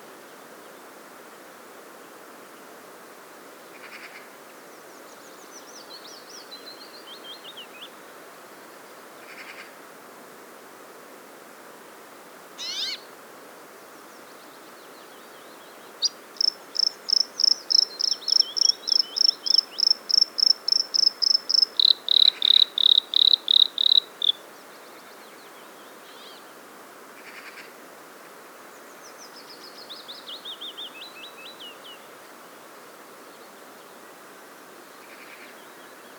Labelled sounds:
Bluethroat (Luscinia svecica)
- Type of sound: song